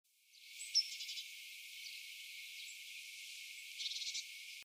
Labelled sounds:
Great Tit (Parus major)
- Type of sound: call
- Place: parque del alamillo, sevilla, andalucía, Spain
- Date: 2015-10-06
- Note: Dos llamadas diferentes, la segunda es imitación de Cyanistes Caeruleus. En este parque se ha utilizado casi exclusivamente vegetación autóptona y además se ha aprovechado el curso del cercano río Guadalquivir para hacer dos lagunas en él. Por estos motivos y por su influencia fluvial este parque tiene una gran diversidad ornitológica